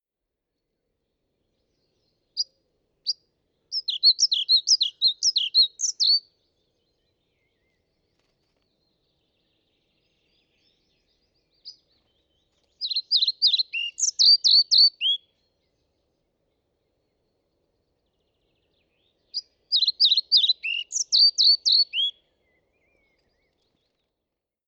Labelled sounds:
European Pied Flycatcher (Ficedula hypoleuca)
- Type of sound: song
- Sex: male
- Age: adult
- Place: Kråknäsmossen, Falun Municipality, Dalarnas län, Sweden
- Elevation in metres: 110
- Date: 2020-05-20 17:30